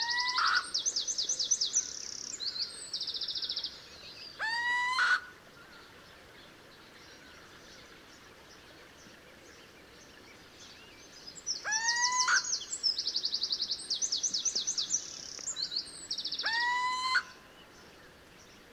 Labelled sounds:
Little Owl (Athene noctua)